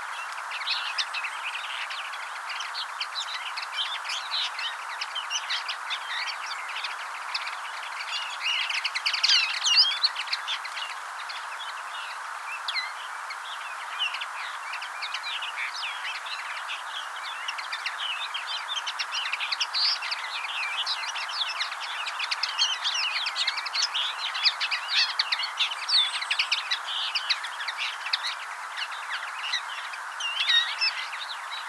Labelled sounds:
Common Linnet (Linaria cannabina)